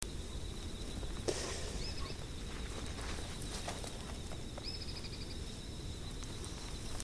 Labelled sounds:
Cliff Flycatcher (Hirundinea ferruginea)
- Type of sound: call
- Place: La Luchata, above Galan, Serrania de los Yariguies, Santander, Colombia
- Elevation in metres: 2000